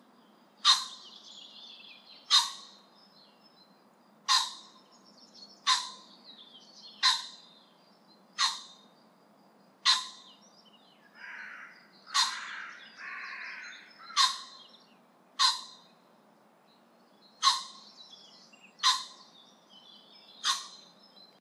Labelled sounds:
Common Pheasant (Phasianus colchicus)
- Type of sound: call
- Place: Dahme-Spreewald (near Heidesee), Brandenburg, Germany
- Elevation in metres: 40
- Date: 2022-05-17 12:18